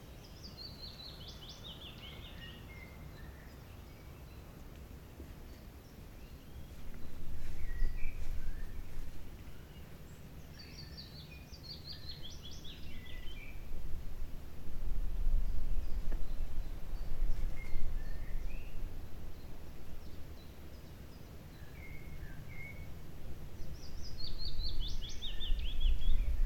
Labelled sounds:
Willow Warbler (Phylloscopus trochilus)
- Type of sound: song